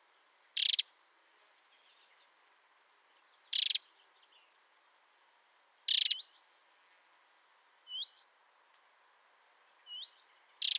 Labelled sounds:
Moltoni's Warbler (Curruca subalpina)